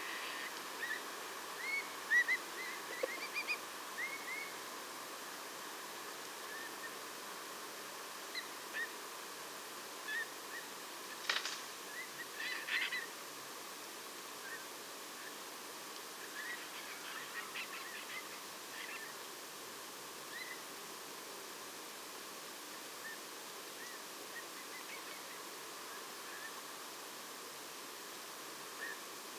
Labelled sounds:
Eurasian Whimbrel (Numenius phaeopus)
- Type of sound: nocturnal flight call